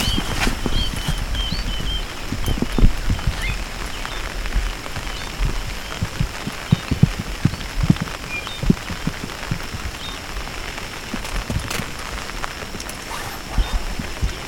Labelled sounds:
Forbes's Mannikin (Lonchura forbesi)
- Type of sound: song
- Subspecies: forbesi
- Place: Lakamala, Limbin Rd., New Ireland Province, Papua New Guinea
- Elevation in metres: 950
- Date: 2014-02-15 13:00
- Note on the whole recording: Singing in the rain